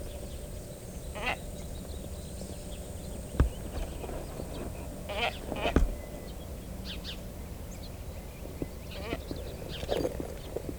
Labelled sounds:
White-faced Ibis (Plegadis chihi)
- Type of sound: alarm call, call, flight call
- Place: Privanzas Los Mochis Ahome, Sinaloa, Mexico
- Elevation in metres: 10
- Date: 2020-03-01 08:30